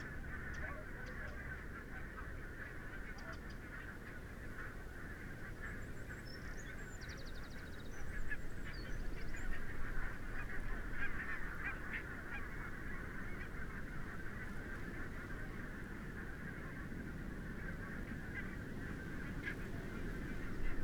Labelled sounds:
Barnacle Goose (Branta leucopsis)